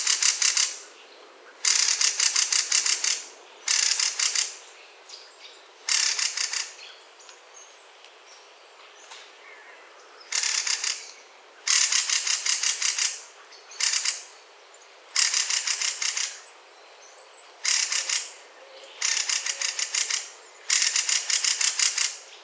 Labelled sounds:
Mistle Thrush (Turdus viscivorus)
- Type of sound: call